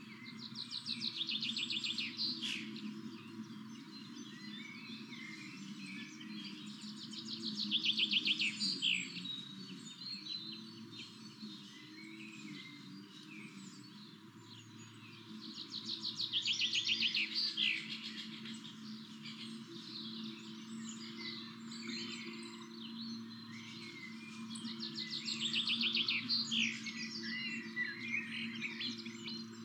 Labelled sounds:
Great Spotted Woodpecker (Dendrocopos major)
- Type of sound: call